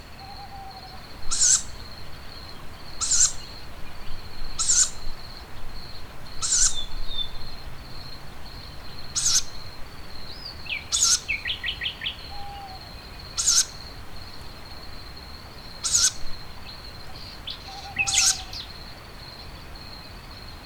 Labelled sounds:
Tawny Owl (Strix aluco)
- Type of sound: call
- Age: juvenile
- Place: Monte da Ribeira (near Portela), Tavira, Faro, Portugal
- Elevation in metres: 150
- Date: 2020-04-24 05:30
- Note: Two juveniles together, there is also an adult singing on the background